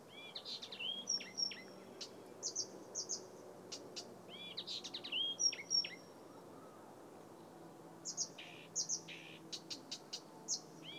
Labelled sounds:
Blyth's Reed Warbler (Acrocephalus dumetorum)
- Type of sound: song